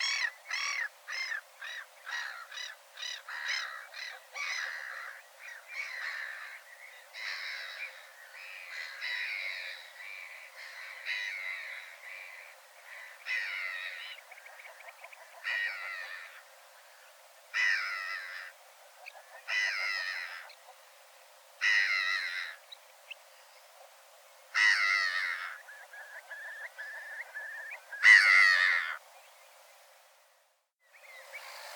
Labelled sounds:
Black-headed Gull (Chroicocephalus ridibundus)
- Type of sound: call